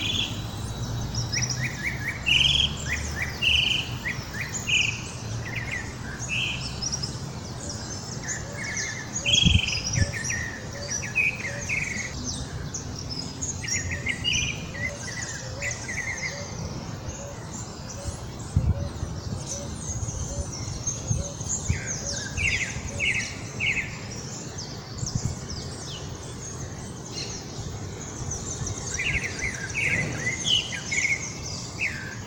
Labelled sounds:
Tropical Mockingbird (Mimus gilvus)
- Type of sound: song